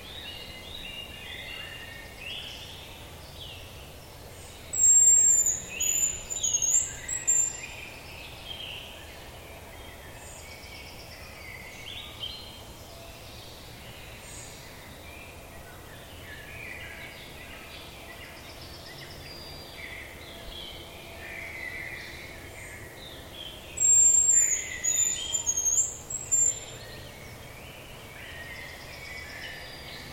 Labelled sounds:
Hazel Grouse (Tetrastes bonasia)
- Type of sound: song